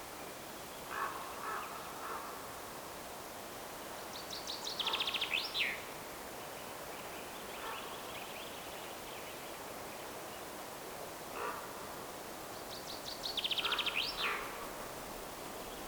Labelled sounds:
Northern Raven (Corvus corax)